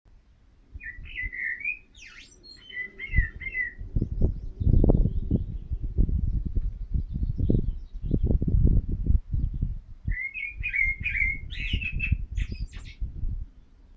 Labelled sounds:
Common Blackbird (Turdus merula)
- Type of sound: song
- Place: Slevdalsvann, Farsund, Vest-Agder, Norway
- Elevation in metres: 0
- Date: 2017-06-04 12:54